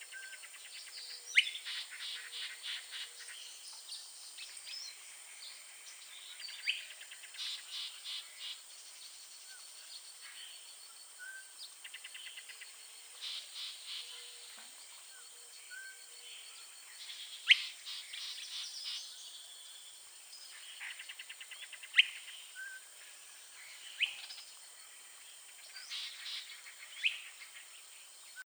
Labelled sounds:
Brown-crested Flycatcher (Myiarchus tyrannulus)